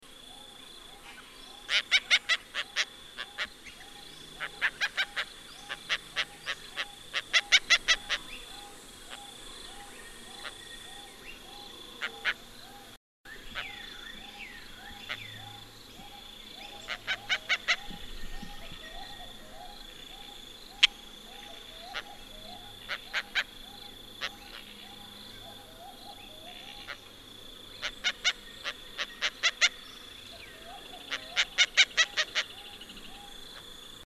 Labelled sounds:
Oriental Dollarbird (Eurystomus orientalis)
- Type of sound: call
- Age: adult, uncertain
- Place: Kalang, Bellingen Shire Council, New South Wales, Australia
- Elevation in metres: 70
- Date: 2017-01-12 06:30
- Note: Bird on nest 10m off ground (termite mound in tree) communicating with partner nearby on powerline